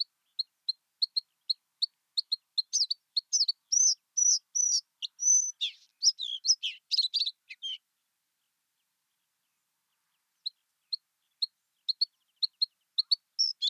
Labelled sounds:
Bluethroat (Luscinia svecica)
- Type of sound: song